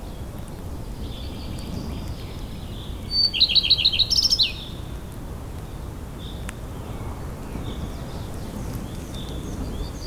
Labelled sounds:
Common Redstart (Phoenicurus phoenicurus)
- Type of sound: song